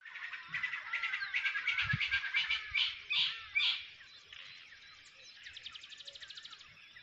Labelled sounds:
Hildebrandt's Spurfowl (Pternistis hildebrandti)
- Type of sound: call
- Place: Mandegee farm, oloitoktok, Kenya
- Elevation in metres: 1500
- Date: 2020-11-16 9:57
- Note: several heard in the undergrowth